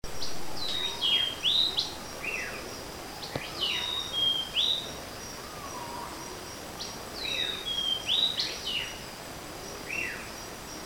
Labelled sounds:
Yellow-breasted Boatbill (Machaerirhynchus flaviventer)
- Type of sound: call
- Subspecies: secundus
- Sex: male
- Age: adult
- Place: Greenhoose forest Lockhart, Cook Shire, Queensland, Australia
- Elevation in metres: 40
- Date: 2022-12-13 09:30
- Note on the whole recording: An excited male calling well in the Greenhoose forest